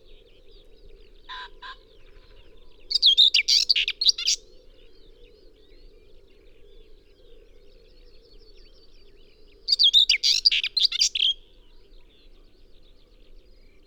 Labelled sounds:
Common Whitethroat (Curruca communis)
- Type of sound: song